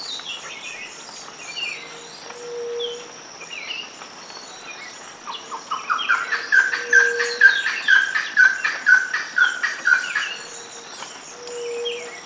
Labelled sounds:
Brown Wood Rail (Aramides wolfi)
- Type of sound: song